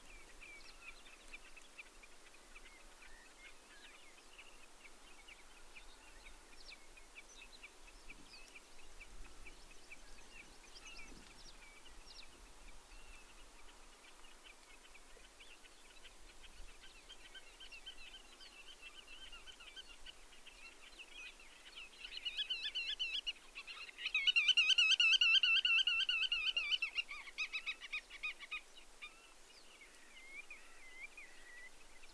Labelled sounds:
Black-tailed Godwit (Limosa limosa)